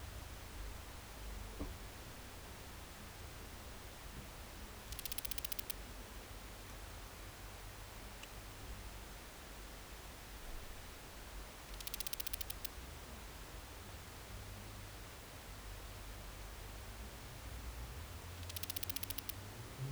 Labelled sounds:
Andros Bright Bush-cricket (Poecilimon klausgerhardi)
- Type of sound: calling song